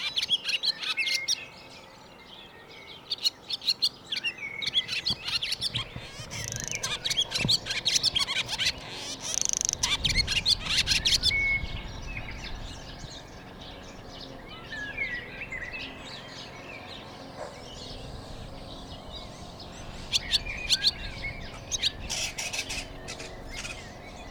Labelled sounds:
Barn Swallow (Hirundo rustica)
- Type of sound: song